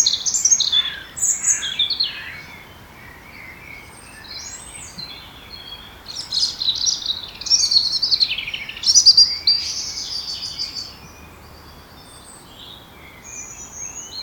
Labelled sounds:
European Robin (Erithacus rubecula)
- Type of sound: song